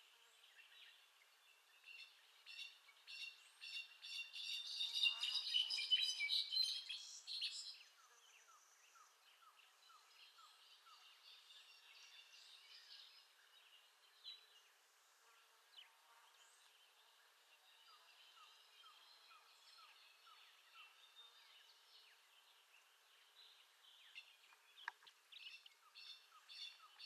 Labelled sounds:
Brown-backed Solitaire (Myadestes occidentalis)
- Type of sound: song